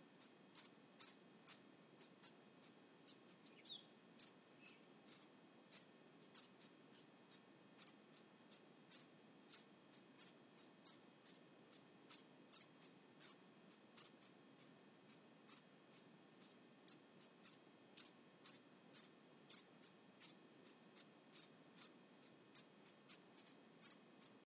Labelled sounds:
Mountain Tailorbird (Phyllergates cucullatus)